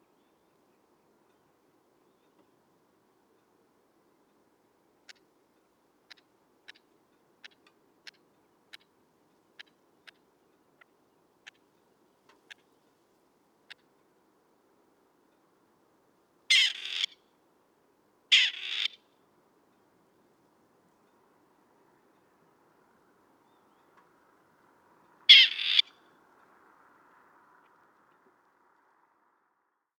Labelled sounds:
Grey Partridge (Perdix perdix)
- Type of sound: song